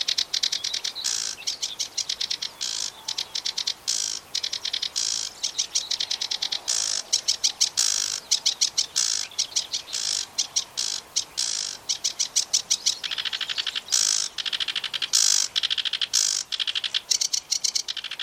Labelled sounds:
Sedge Warbler (Acrocephalus schoenobaenus)
- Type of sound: song